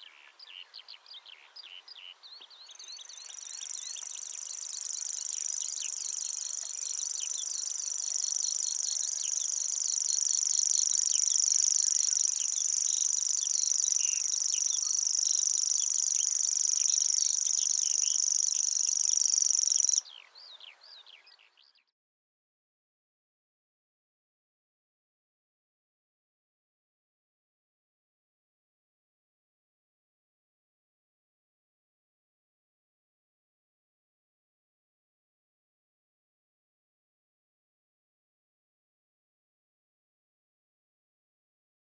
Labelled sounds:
Common Grasshopper Warbler (Locustella naevia)
- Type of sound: song